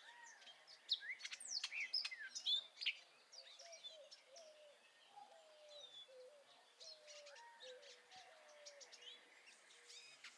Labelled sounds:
Hooded Oriole (Icterus cucullatus)
- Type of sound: song